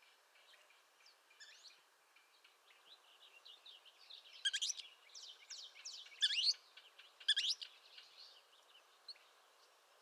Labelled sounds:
Thick-billed Kingbird (Tyrannus crassirostris)